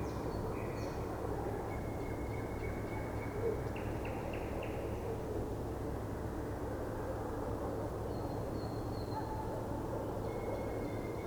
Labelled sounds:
Thrush Nightingale (Luscinia luscinia)
- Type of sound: song